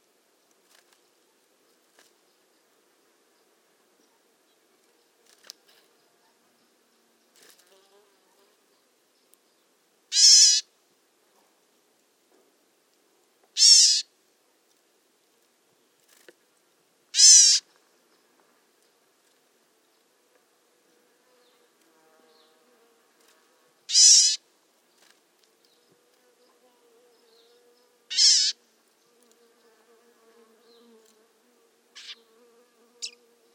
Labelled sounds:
Black-capped Gnatcatcher (Polioptila nigriceps)
- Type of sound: call